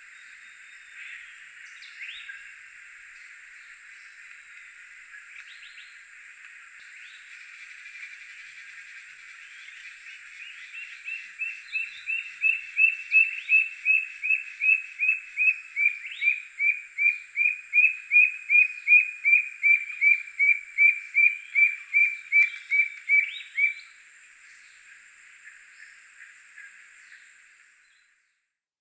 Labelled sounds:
Rufous-capped Nunlet (Nonnula ruficapilla)
- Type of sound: song